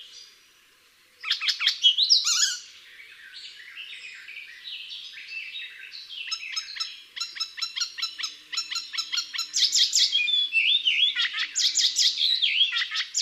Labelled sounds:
Icterine Warbler (Hippolais icterina)
- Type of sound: song